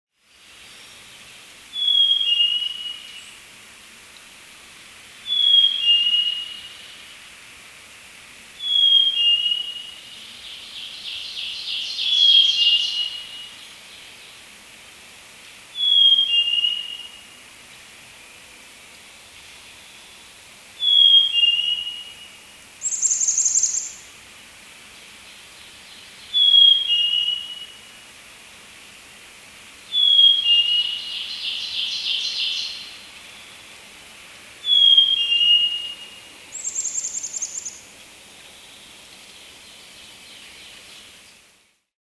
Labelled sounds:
Black-capped Chickadee (Poecile atricapillus)
- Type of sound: call, song
- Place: Huron National Forest, near Mio, Michigan, United States
- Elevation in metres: 360
- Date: 2011-05-16 05:47